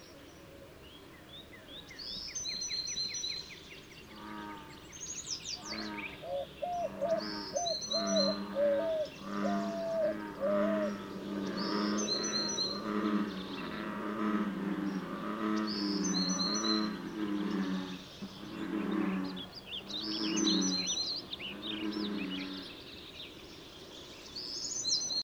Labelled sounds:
White-winged Dove (Zenaida asiatica)
- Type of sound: song